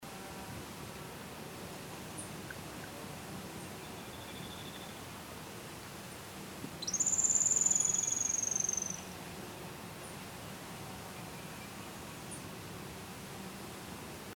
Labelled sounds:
Yellow-bellied Chat-Tyrant (Silvicultrix diadema)
- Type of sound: call
- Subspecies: jesupi
- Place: Magdalena: San Lorenzo ridge, Sierra Nevada de Santa Marta, Colombia
- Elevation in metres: 2220
- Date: 2007-02-11 10:20
- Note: Humid forest. Krabbe (2008) cut 1. Tape reference: B 178